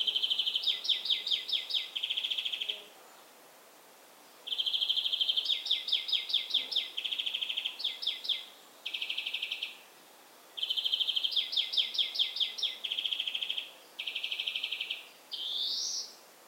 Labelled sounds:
European Greenfinch (Chloris chloris)
- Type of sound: song